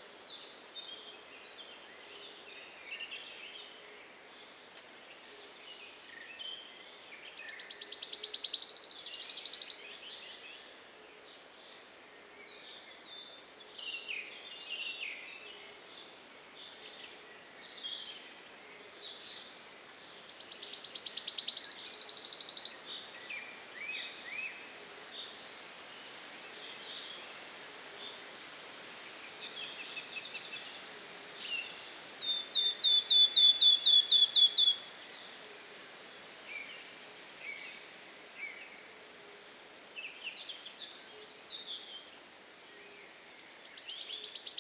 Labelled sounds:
Wood Warbler (Phylloscopus sibilatrix)
- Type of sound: song